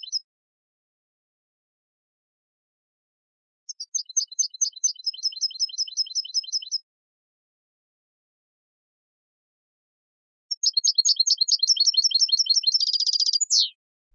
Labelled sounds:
European Goldfinch (Carduelis carduelis)
- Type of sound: song